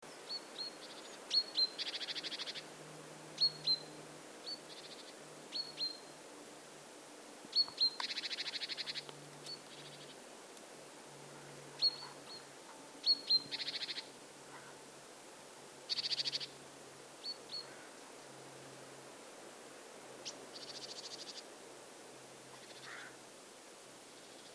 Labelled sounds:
Great Tit (Parus major)
- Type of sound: call
- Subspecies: newtoni
- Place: Beacon Hill, Northumberland, United Kingdom
- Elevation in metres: 195
- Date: 2010-11-25 10:00